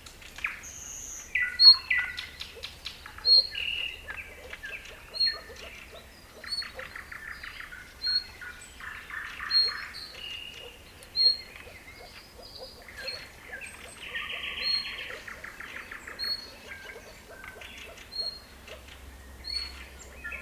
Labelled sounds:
Thrush Nightingale (Luscinia luscinia)